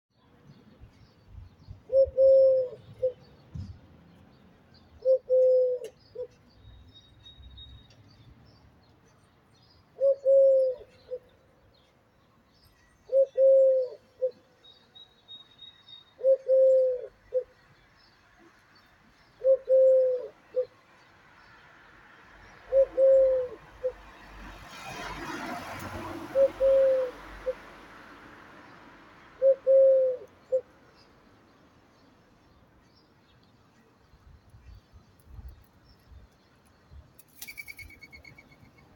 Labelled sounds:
Eurasian Collared Dove (Streptopelia decaocto)
- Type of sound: song
- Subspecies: decaocto
- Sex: male
- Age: adult
- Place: Arrondissement de Chartres (near Chartres), Eure-et-Loir, Centre-Val de Loire, France
- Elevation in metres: 130
- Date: 2020-12-03 16:24
- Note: Mâle peu farouche percher dans un petit arbre, se laisse facilement approché